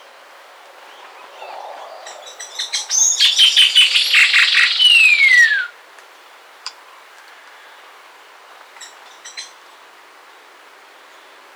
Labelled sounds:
Black-winged Saltator (Saltator atripennis)
- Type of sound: song
- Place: Bremen-Cuchillas, Vereda Cruces, Filandia, Quindío, Colombia
- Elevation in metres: 1890
- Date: 2009-03-12 17:40
- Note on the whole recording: OHM051B_2110